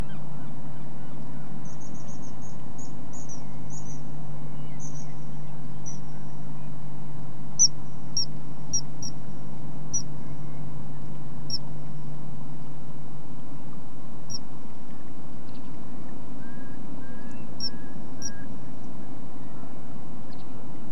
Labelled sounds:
Common Kingfisher (Alcedo atthis)
- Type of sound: flight call
- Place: Ballyvoge, Cork, County Cork, Ireland
- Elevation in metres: 50
- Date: 2021-10-29 08:00